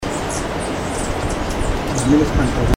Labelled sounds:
Indigo-capped Hummingbird (Saucerottia cyanifrons)
- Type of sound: call
- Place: Jardin Encantado (San Francisco, Cundinamarca), Colombia
- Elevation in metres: 1500
- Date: 2011-12-31 14:00